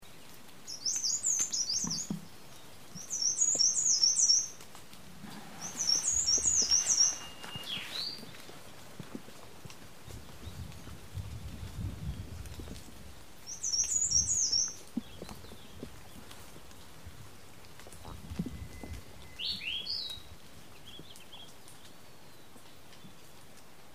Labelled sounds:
Kloss's Leaf Warbler (Phylloscopus ogilviegranti)
- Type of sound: song
- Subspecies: disturbans
- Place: Mao'er Shan NR, Guilin Shi, Guangxi Zhuangzuzizhiqu, China
- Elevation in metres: 1800
- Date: 2015-06-07 14:30